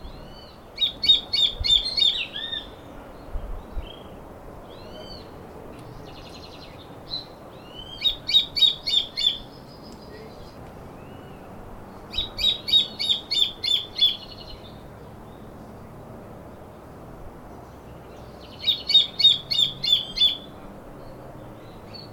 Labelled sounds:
Orange-eyed Thornbird (Phacellodomus erythrophthalmus)
- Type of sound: song
- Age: adult
- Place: Resende, Rio de Janeiro, Brazil
- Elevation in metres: 800
- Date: 2021-09-23 7:24